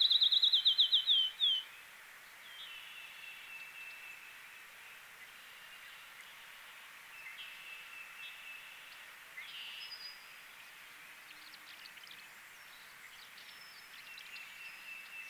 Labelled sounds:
Field Sparrow (Spizella pusilla)
- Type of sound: song